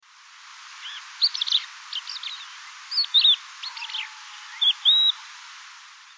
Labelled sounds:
Maghreb Lark (Galerida macrorhyncha)
- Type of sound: call, flight call
- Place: 6km south of Erfoud, Morocco
- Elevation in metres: 800
- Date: 2011-01-06 07:00
- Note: A few notes from roadside birds